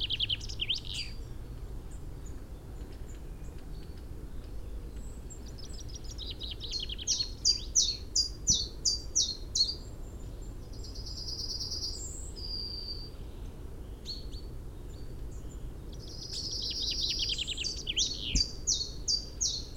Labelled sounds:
Common Chiffchaff (Phylloscopus collybita)
- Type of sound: song